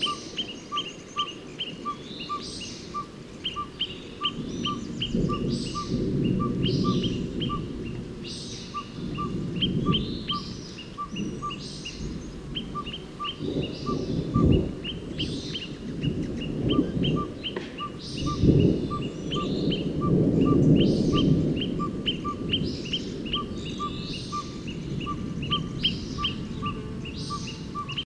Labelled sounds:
Mountain Pygmy Owl (Glaucidium gnoma)
- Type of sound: call